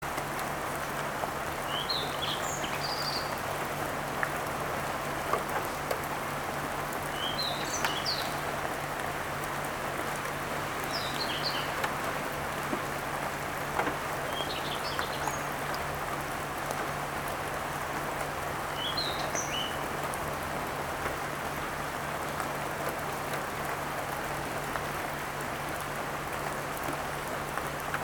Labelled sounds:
Common Redstart (Phoenicurus phoenicurus)
- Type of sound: song
- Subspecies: samamisicus
- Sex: male
- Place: Abchasia, Pizunda, Georgia
- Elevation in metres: 80
- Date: 2014-08-20 06:30